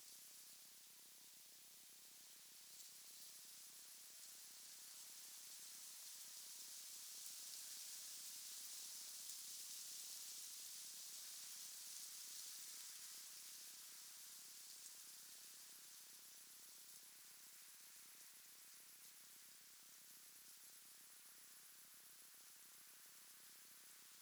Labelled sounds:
Speckled Bush-cricket (Leptophyes punctatissima)
- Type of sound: calling song
- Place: Plasmolen, Netherlands
- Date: 2020-09-18 20:41